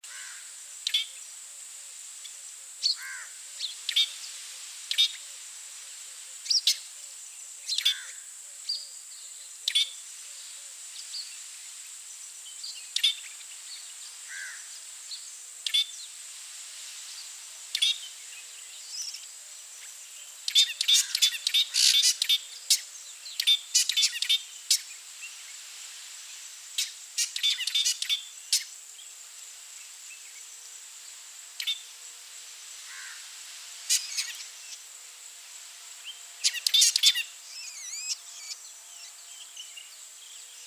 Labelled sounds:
Fork-tailed Drongo (Dicrurus adsimilis)
- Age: adult
- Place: Watamu, Turtle Bay, Coastal Bush and gardens, Kenya
- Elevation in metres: 10
- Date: 2020-03-02 08:15
- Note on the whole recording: A few birds communicate in Casuarina trees